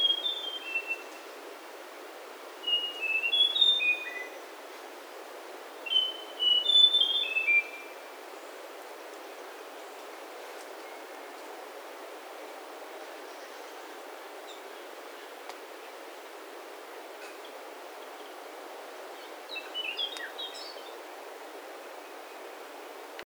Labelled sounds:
Lesser Ground Robin (Amalocichla incerta)
- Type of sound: song